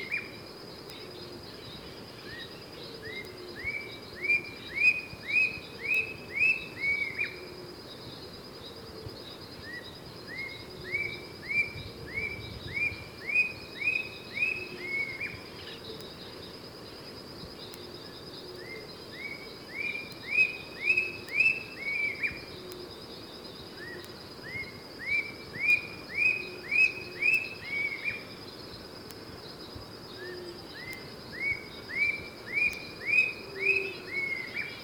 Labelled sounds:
Ochraceous Attila (Attila torridus)